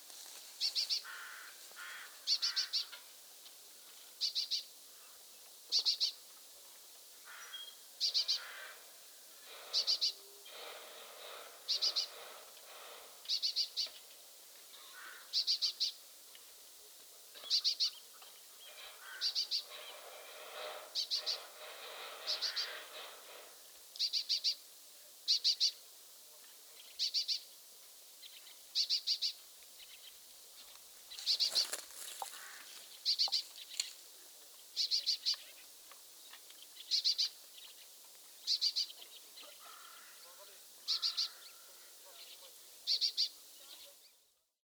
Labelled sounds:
Plain Mountain Finch (Leucosticte nemoricola)
- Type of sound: call